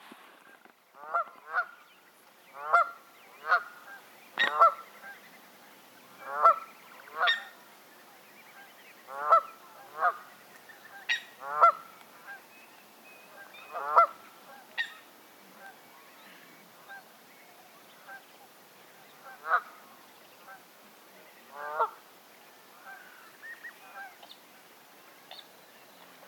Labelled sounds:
Canada Goose (Branta canadensis)
- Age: adult
- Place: Motuoapa, Taupo District, Waikato, New Zealand
- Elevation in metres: 360
- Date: 2022-12-03 08:00
- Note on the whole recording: Pair of Canada Geese on lake. Nearby pair of Black Swans with three cygnets